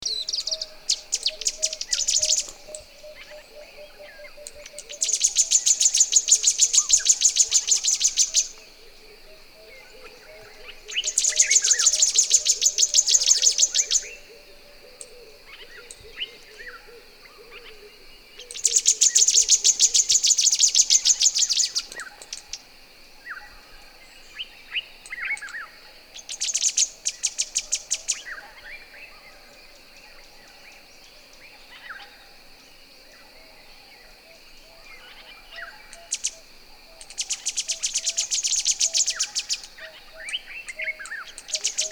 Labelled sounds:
Tawny-flanked Prinia (Prinia subflava)
- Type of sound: call
- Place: Dzalamyama - s of lodge nr dambo, Central Region, Malawi
- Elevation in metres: 1200
- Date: 2015-11-27 06:38
- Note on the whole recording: Same birds as on XC298709 (pair?), one bird chasing the other after about 60s